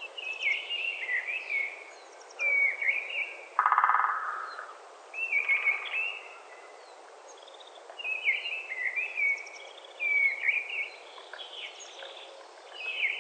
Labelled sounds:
Great Spotted Woodpecker (Dendrocopos major)